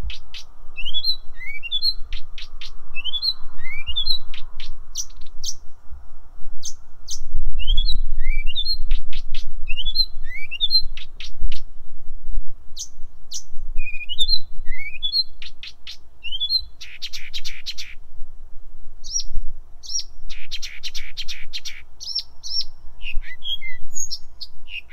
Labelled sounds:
Blyth's Reed Warbler (Acrocephalus dumetorum)